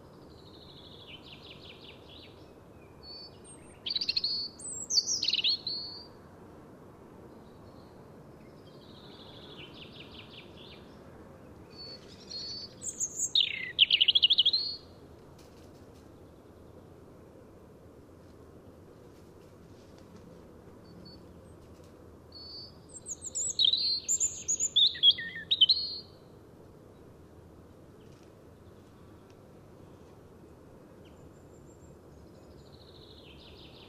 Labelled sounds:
European Robin (Erithacus rubecula)
- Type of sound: song